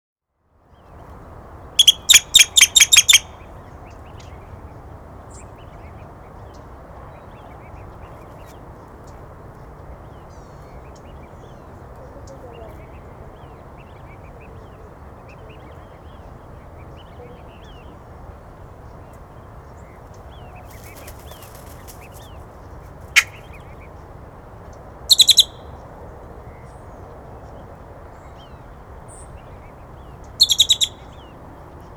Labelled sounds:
Great-tailed Grackle (Quiscalus mexicanus)
- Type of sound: call, song
- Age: adult
- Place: Parque Ecológico de Xochimilco, Mexico
- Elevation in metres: 2200
- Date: 2024-02-10 09:30